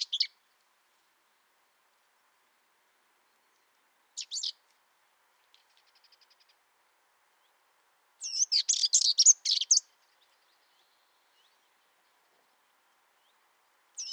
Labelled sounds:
Moltoni's Warbler (Curruca subalpina)
- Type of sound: song